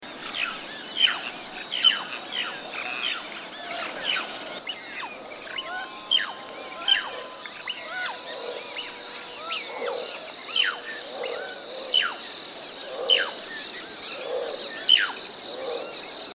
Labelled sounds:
White-throated Magpie-Jay (Calocitta formosa)
- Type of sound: call
- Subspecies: azurea
- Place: nr Puerto Arista, Chiapas, Mexico
- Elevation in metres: 10
- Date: 2015-03-23 06:05